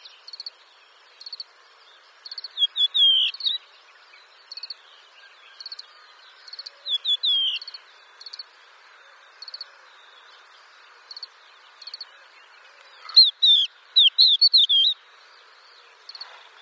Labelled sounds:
Crested Lark (Galerida cristata)